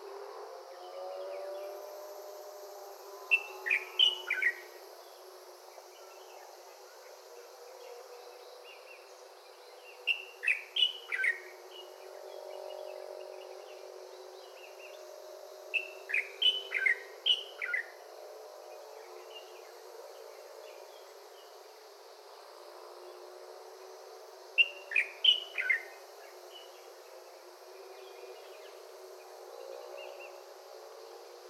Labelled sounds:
Light-vented Bulbul (Pycnonotus sinensis)
- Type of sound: song